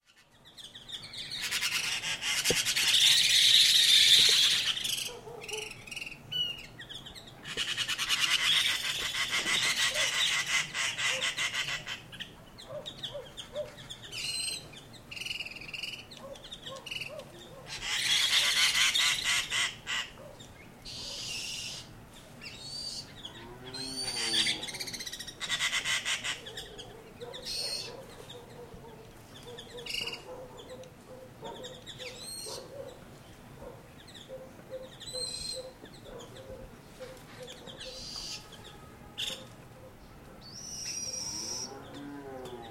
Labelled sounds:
White-throated Laughingthrush (Pterorhinus albogularis)
- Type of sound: alarm call, call
- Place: Bhowali Range, Nainital, Uttarakhand, India
- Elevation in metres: 1400
- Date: 2017-01-02 11:00
- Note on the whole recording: Flock attending feeding station on woodland edge in lodge Garden; 2 cuts here taken several minutes apart